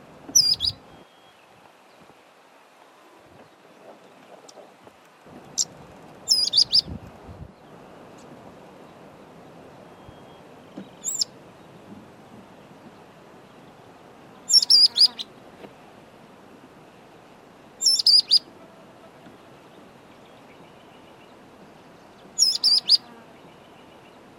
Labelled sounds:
White-backed Mousebird (Colius colius)
- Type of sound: song